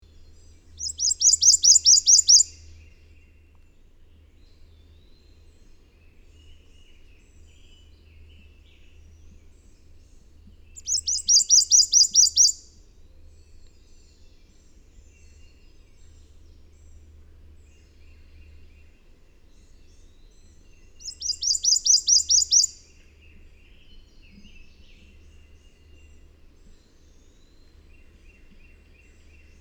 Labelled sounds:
Prothonotary Warbler (Protonotaria citrea)
- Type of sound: song
- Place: Jack's Bay, White River NWR, Arkansas Co., Arkansas, United States
- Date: 2009-04-27 07:30